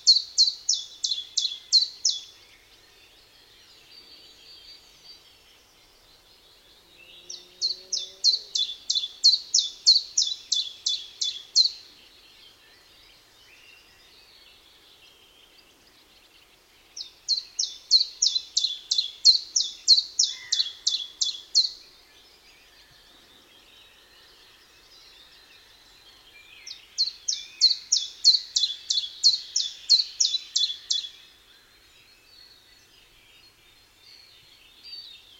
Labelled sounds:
Common Chiffchaff (Phylloscopus collybita)
- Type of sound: song